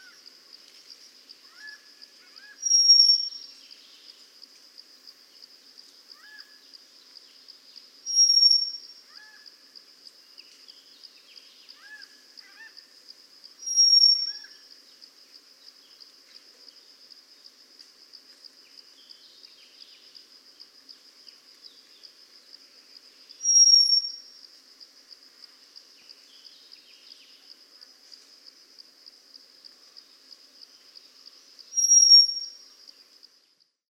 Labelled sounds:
Malabar Whistling Thrush (Myophonus horsfieldii)
- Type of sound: call